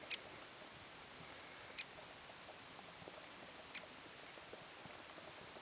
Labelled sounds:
Great Spotted Woodpecker (Dendrocopos major)
- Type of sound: call
- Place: Bellefontaine, Jura, Bourgogne-Franche-Comté, France
- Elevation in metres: 1200
- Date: 2020-12-30 10:00